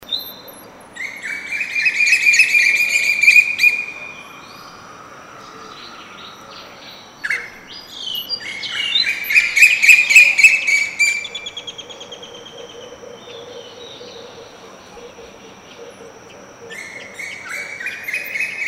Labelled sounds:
Asian Koel (Eudynamys scolopaceus)
- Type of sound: call
- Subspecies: malayanus
- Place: Pakarung Guest House, Muang Phetchaburi, Thailand
- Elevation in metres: 5
- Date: 2012-01-23
- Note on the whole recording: Several birds chasing each other around outside the hotel